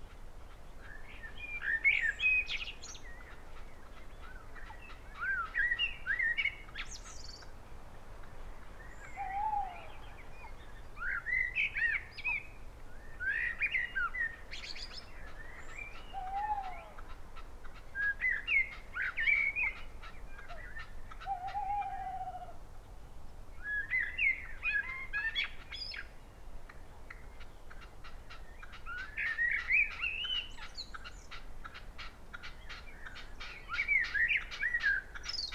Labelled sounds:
Common Blackbird (Turdus merula)
- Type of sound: song